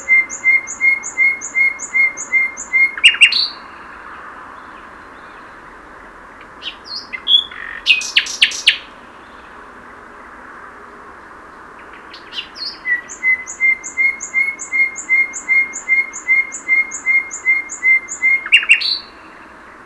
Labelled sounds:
Common Nightingale (Luscinia megarhynchos)
- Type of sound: song